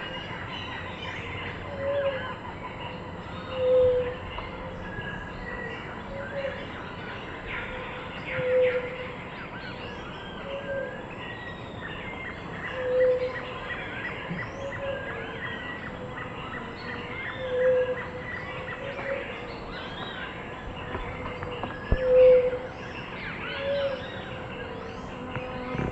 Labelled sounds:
Grey-fronted Dove (Leptotila rufaxilla)
- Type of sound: song